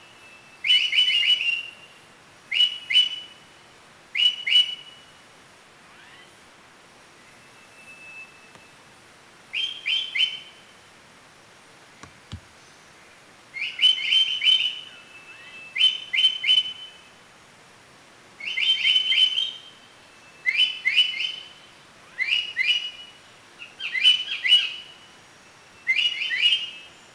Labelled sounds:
Yellow-bibbed Lory (Lorius chlorocercus)
- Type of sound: call